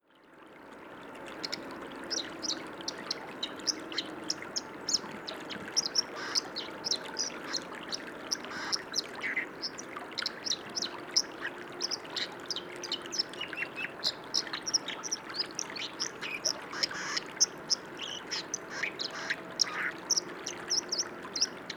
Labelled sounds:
White-throated Dipper (Cinclus cinclus)
- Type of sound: song
- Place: Obergoms VS, Goms, Wallis, Switzerland
- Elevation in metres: 1300
- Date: 2016-02-09 09:53
- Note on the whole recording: same bird as XC303352 same bird as XC303353